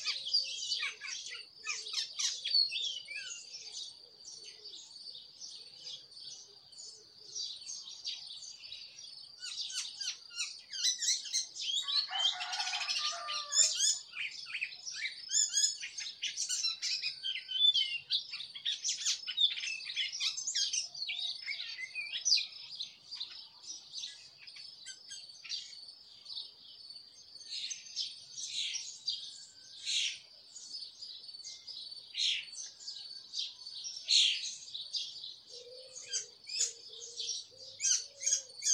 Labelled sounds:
Icterine Warbler (Hippolais icterina)
- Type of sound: song